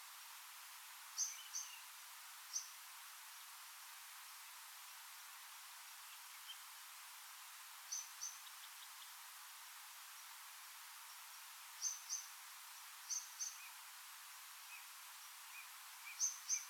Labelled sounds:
Common Blackbird (Turdus merula)